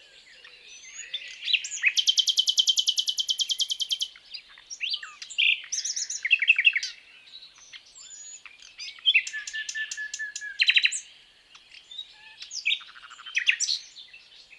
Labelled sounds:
Common Nightingale (Luscinia megarhynchos)
- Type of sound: song